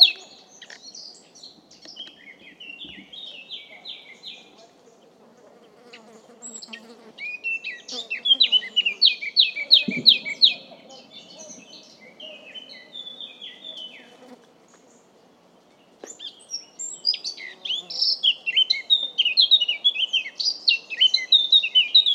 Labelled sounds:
Eurasian Blackcap (Sylvia atricapilla)
- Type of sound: song